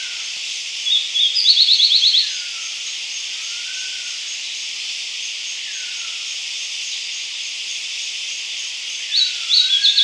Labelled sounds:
White-spectacled Warbler (Phylloscopus intermedius)
- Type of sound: song
- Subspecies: ocularis
- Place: Mount Lang Bian, Lạc Dương, Lâm Đồng, Vietnam
- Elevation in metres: 1900
- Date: 2018-03-29 08:45